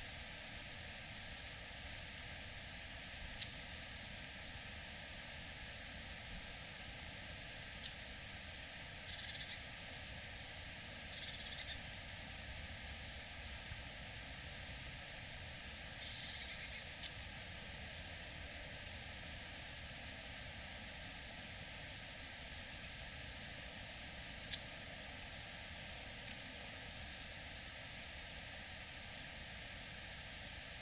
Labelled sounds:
European Robin (Erithacus rubecula)
- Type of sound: call
- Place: Castricum, Heemskerk, Noord-Holland, Netherlands
- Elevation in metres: 10
- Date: 2015-10-04 15:00